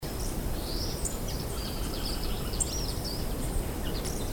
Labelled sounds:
White-eyed Foliage-gleaner (Automolus leucophthalmus)
- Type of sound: song
- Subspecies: sulphurascens
- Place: Praia do Felix, Ubatuba, Sao Paulo, Brazil
- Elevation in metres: 2
- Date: 2004-02-17 07:00